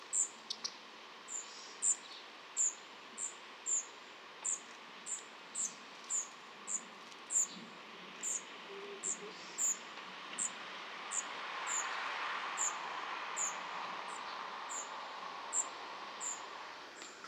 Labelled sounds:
Spotted Flycatcher (Muscicapa striata)
- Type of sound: call
- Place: Tähtvere Parish, Tartu maakond, Estonia
- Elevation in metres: 30
- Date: 2020-07-06 21:00